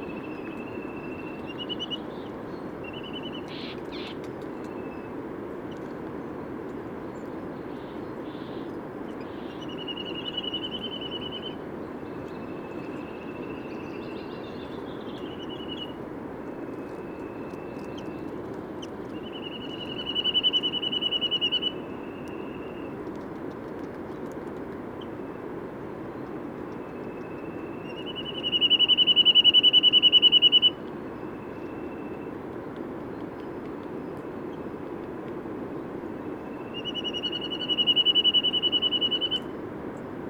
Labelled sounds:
Corsican Nuthatch (Sitta whiteheadi)